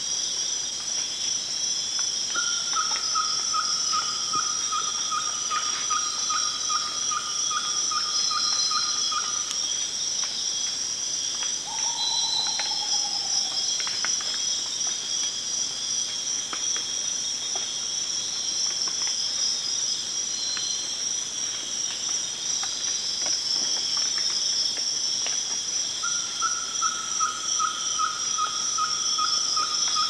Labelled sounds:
Ferruginous Pygmy Owl (Glaucidium brasilianum)
- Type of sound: song